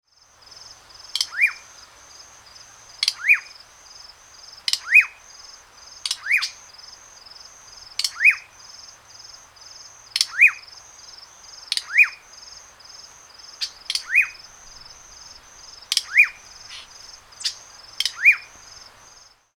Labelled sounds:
Black-backed Puffback (Dryoscopus cubla)
- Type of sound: song
- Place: Mkushi, Central Province, Zambia
- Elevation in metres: 1200
- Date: 2020-05-07